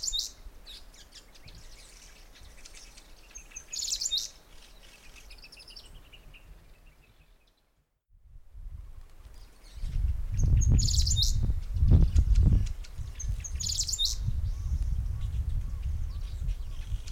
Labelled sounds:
Cinnamon-breasted Bunting (Emberiza tahapisi)
- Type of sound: song